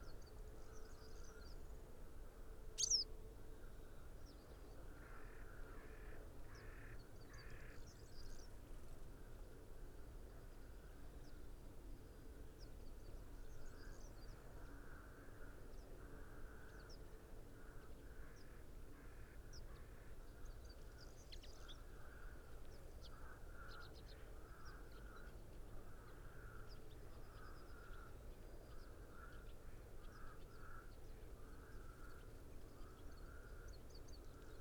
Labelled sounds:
Western Yellow Wagtail (Motacilla flava)
- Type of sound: call, flight call
- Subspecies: flavissima
- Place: Ryedale District, (near West Lutton), North Yorkshire, England, United Kingdom
- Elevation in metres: 90
- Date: 2010-07-24 06:50